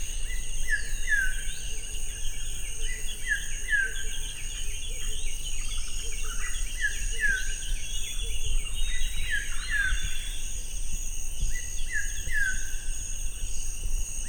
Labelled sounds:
Olive Long-tailed Cuckoo (Cercococcyx olivinus)
- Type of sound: song